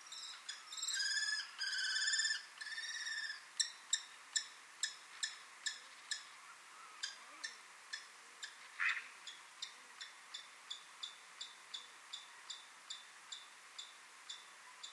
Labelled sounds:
Common Kestrel (Falco tinnunculus)
- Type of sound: call